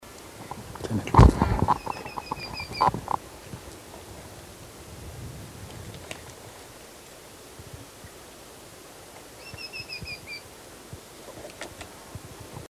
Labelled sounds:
Paramillo Tapaculo (Scytalopus canus)
- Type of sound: call
- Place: Antioquia: Páramo de Frontino camp 1, Colombia
- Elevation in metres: 3500
- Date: 2004-08-11 15:40